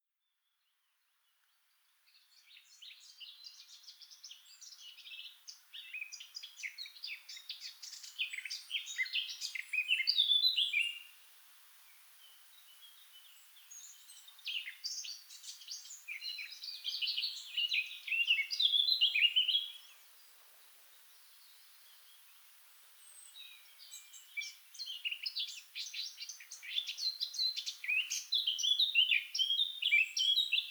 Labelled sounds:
Eurasian Blackcap (Sylvia atricapilla)
- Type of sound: song, subsong
- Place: Vierhouterbosch, Netherlands
- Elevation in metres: 70
- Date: 2020-05-05 09:50